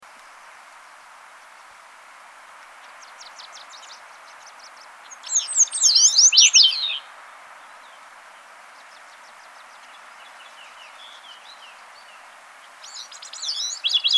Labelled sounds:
Grey-cheeked Thrush (Catharus minimus)
- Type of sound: song
- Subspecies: aliciae
- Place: Glenn Highway near Eureka Roadhouse (near Palmer), Matanuska-Susitna, Alaska, United States
- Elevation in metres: 950
- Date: 2015-06-10 20:57